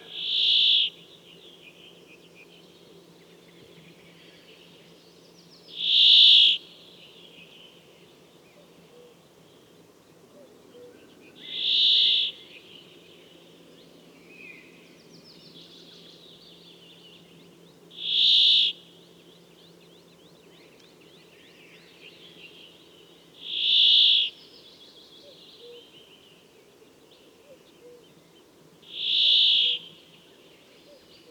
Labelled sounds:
Brambling (Fringilla montifringilla)
- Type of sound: song